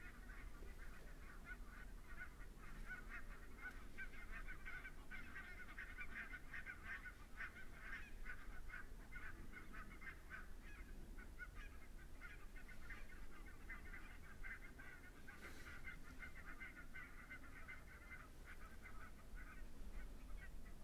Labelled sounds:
Barnacle Goose (Branta leucopsis)
- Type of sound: call